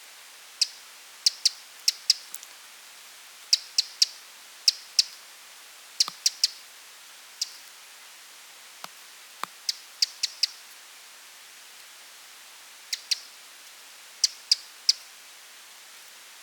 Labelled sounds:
Eurasian Wren (Troglodytes troglodytes)
- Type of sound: call
- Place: Gmina Turawa (near Zawada), województwo opolskie, Poland
- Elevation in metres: 160
- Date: 2022-01-23 11:00